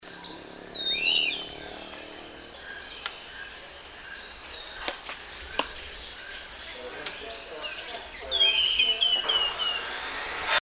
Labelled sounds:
Cinnamon Becard (Pachyramphus cinnamomeus)
- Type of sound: song
- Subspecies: fulvidior
- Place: Rancho Naturalista, Costa Rica
- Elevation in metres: 950
- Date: 2014-01-09 10:30